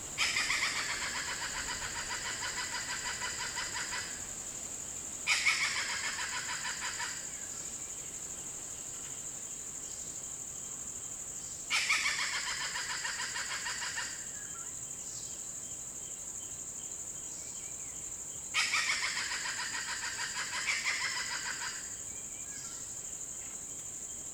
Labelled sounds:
Stork-billed Kingfisher (Pelargopsis capensis)
- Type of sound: alarm call